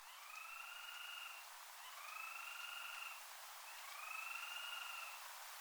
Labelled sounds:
Pale-bellied Tapaculo (Scytalopus griseicollis)
- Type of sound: trills
- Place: Paramo el Judio, Apure, Venezuela
- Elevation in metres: 2730
- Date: 1985-12-31